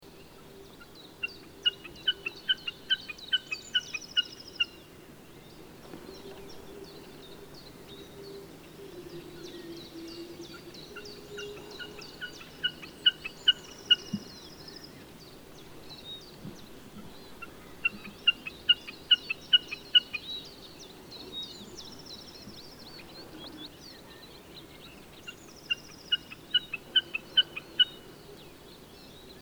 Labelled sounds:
Common Snipe (Gallinago gallinago)
- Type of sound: song
- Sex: male
- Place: Noteć Forest (near Chlebowo), Wielkopolskie Voivodeship, Poland
- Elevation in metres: 70
- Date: 2014-04-12 09:00
- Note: habitat: swamp, old peat mine holes filled up with water, surrounded by temperate coniferous forest